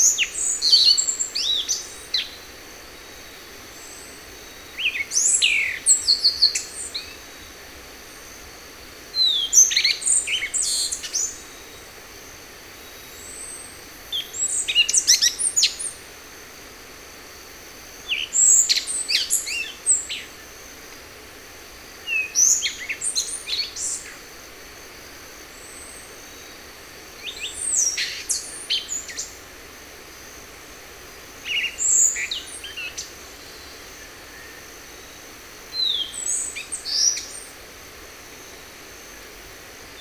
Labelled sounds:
Rufous-brown Solitaire (Cichlopsis leucogenys)